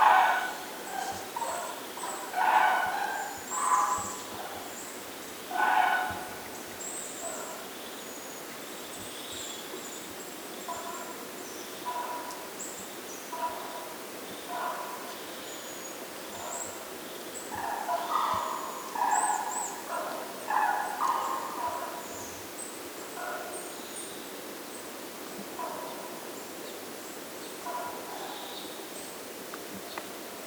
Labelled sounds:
Common Crane (Grus grus)
- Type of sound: flight call